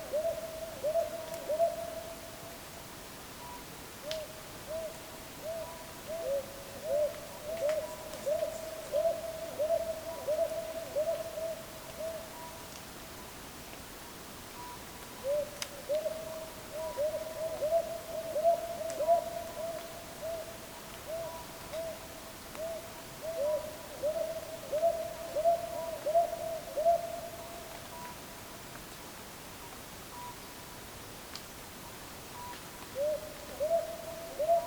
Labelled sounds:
Northern Boobook (Ninox japonica)
- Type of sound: song